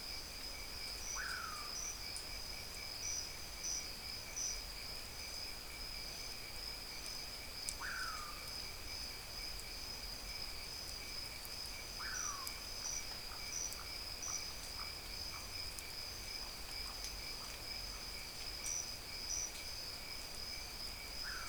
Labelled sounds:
Ocellated Poorwill (Nyctiphrynus ocellatus)
- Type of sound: song